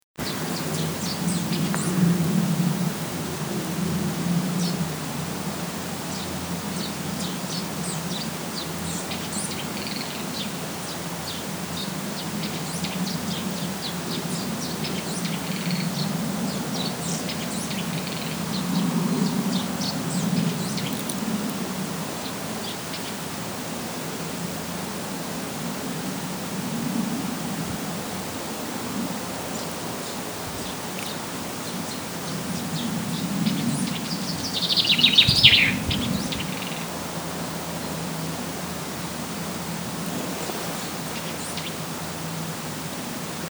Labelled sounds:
Common Chaffinch (Fringilla coelebs)
- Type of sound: subsong
- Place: Häg-Ehrsberg, Baden-Württemberg, Germany
- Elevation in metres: 990
- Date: 2014-03-28 14:00
- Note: subsong with i.a. copulation call (rattling) and spring call (tschlip) of male perched in a coniferous tree, after that continued to sing full 'normal' song